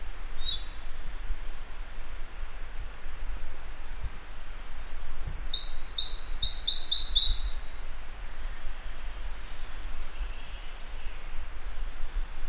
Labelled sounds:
Red-breasted Flycatcher (Ficedula parva)
- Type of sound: song
- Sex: male
- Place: Gmina Komańcza, sanocki, Województwo podkarpackie, Poland
- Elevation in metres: 650
- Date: 2018-05-02 14:40